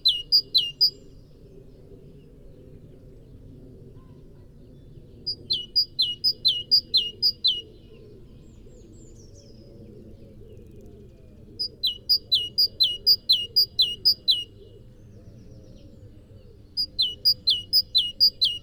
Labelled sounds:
Great Tit (Parus major)
- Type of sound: song